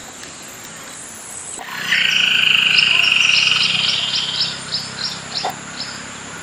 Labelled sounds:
Zimmer's Woodcreeper (Dendroplex kienerii)
- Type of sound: song
- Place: Iranduba, Amazonas, Brazil
- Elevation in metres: 40
- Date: 2019-08-04 11:12